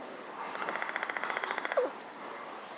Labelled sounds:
Hooded Crow (Corvus cornix)
- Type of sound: call, Rattle call
- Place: Berlin-Kreuzberg, Mariannenplatz, Germany
- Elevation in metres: 40
- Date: 2023-08-30 07:11